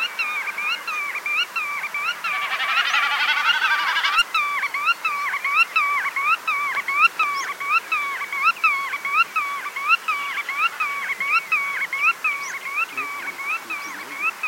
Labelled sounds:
Black-tailed Godwit (Limosa limosa)